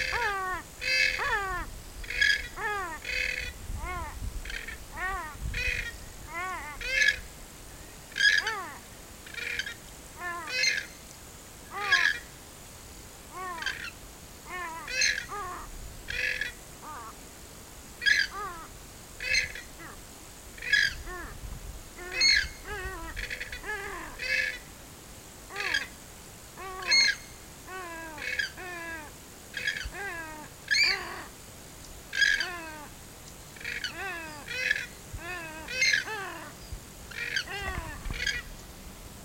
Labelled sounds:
Grey-headed Swamphen (Porphyrio poliocephalus)
- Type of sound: call